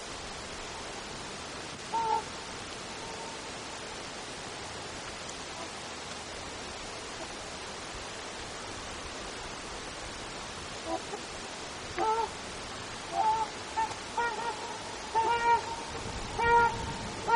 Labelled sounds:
Trumpeter Swan (Cygnus buccinator)
- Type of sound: flight call